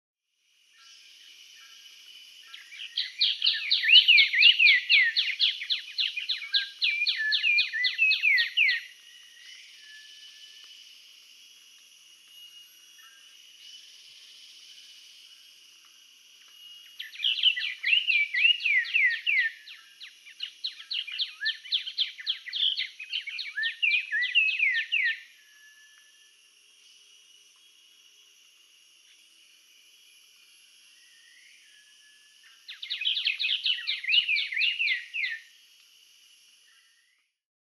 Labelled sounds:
Rufous-crowned Babbler (Malacopteron magnum)
- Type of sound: call, song
- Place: Blau trail. Taman Negara, Pahang, Malaysia
- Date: 2014-06-02 08:00